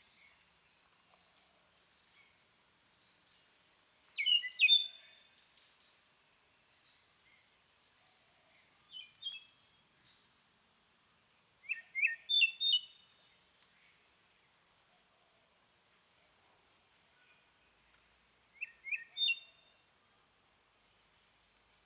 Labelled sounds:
Japanese Thrush (Turdus cardis)
- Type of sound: song